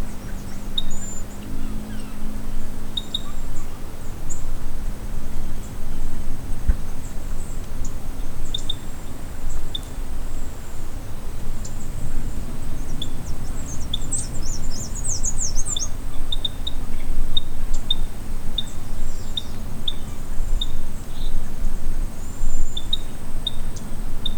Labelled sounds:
Purple Finch (Haemorhous purpureus)
- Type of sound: call